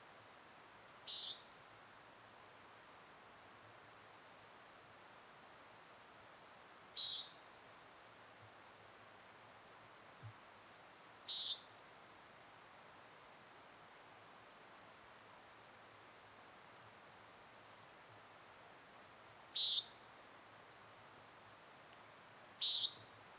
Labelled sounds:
Common Nighthawk (Chordeiles minor)
- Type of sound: call
- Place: Near Sayres Lake, Canada
- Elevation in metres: 140
- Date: 2019-08-04 20:00
- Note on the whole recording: Processed with a high pass filter (6dB, 1000Hz) and noise reduction (level 5). Booming at 0:28. Two sections from the same individual